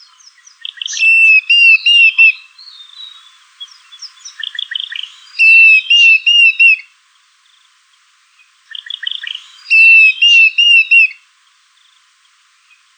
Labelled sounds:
Diederik Cuckoo (Chrysococcyx caprius)
- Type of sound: call
- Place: Kroonstad, Northern Free State, Free State, South Africa
- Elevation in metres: 1300
- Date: 2019-01-29 05:30
- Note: Bird calling amongst nesting Southern Masked Weavers